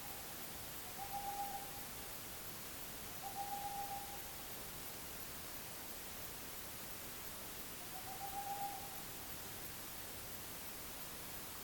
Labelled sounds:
Boreal Owl (Aegolius funereus)